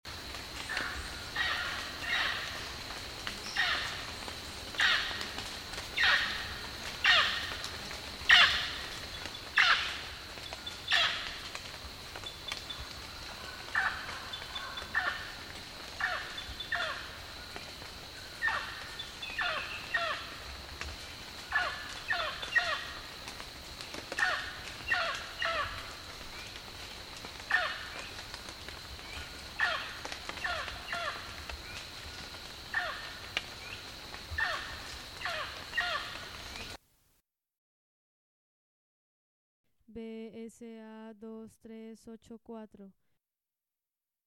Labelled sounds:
Southern Mealy Amazon (Amazona farinosa)